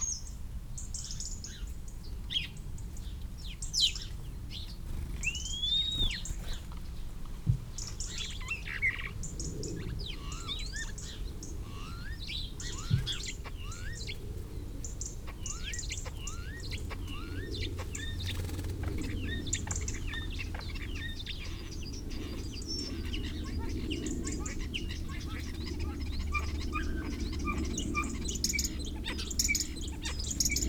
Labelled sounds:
Common Starling (Sturnus vulgaris)
- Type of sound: call, song
- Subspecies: vulgaris
- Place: Ryedale District (near Helperthorpe), North Yorkshire, England, United Kingdom
- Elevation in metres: 80
- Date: 2018-10-20 07:40